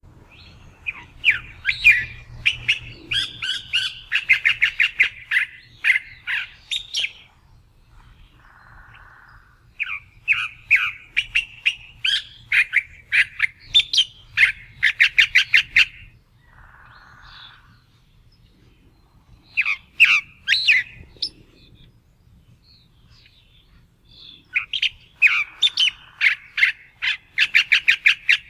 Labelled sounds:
California Thrasher (Toxostoma redivivum)
- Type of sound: song
- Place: Templeton, San Luis Obispo, California, United States
- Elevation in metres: 260
- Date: 2006-05-20